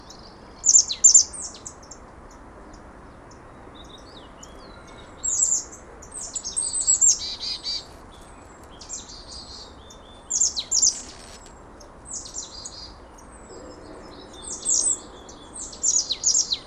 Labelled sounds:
Marsh Tit (Poecile palustris)
- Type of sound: call
- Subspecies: hellmayri
- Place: Wolpyeong-dong area, West Daejeon, South Korea
- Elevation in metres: 80
- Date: 2014-04-22 10:30
- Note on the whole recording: Pair courting and in chase around a small area of young woodland